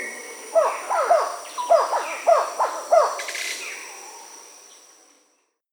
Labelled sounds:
Sungrebe (Heliornis fulica)
- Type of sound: call
- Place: Sani Lodge, Sucumbíos, Ecuador
- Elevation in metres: 240
- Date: 2019-05-10 08:00